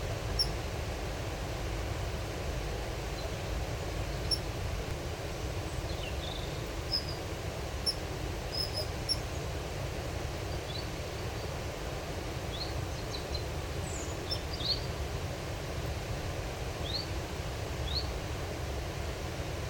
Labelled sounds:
Common Kingfisher (Alcedo atthis)